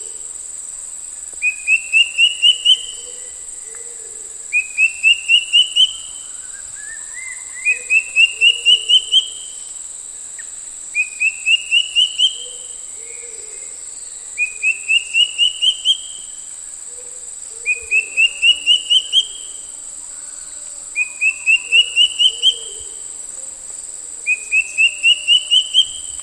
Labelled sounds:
Square-tailed Drongo-Cuckoo (Surniculus lugubris)
- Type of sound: call
- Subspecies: brachyurus
- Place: Lower Kinabatangan River, Sabah, Borneo, Malaysia
- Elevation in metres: 10
- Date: 2015-11-11 09:00